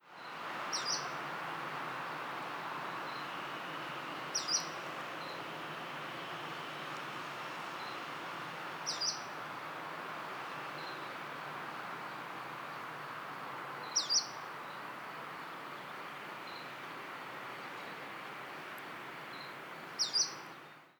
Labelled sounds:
Hume's Leaf Warbler (Phylloscopus humei)
- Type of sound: call
- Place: Minab, Hormozgan Province, Iran
- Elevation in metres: 40
- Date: 2019-12-04 07:15